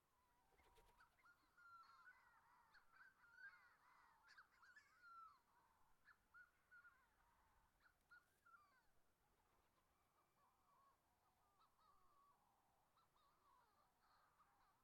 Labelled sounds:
Manx Shearwater (Puffinus puffinus)